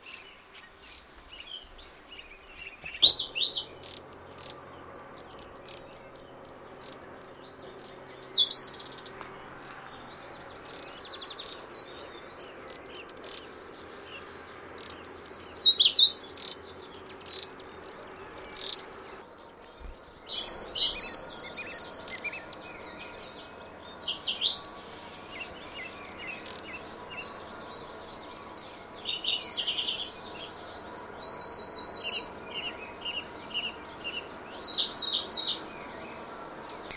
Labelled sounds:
Black-browed Bushtit (Aegithalos bonvaloti)
- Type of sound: call